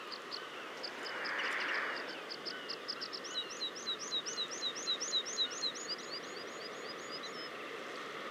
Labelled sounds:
European Rock Pipit (Anthus petrosus)
- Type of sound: song
- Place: Île-de-Sein, Finistère, Bretagne, France
- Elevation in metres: 0
- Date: 2020-09-12 08:00